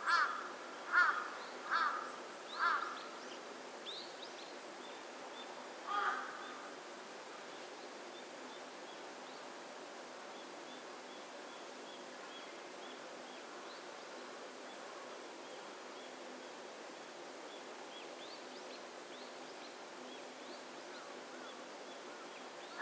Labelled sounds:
Large-billed Crow (Corvus macrorhynchos)